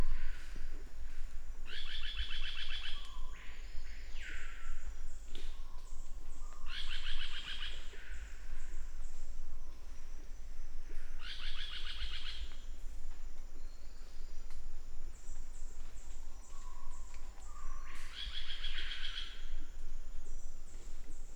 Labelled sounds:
Para Foliage-gleaner (Automolus paraensis)
- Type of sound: call
- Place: Reserva Biologica do Gurupi, Brazil
- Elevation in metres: 190
- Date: 2013-07-11 07:45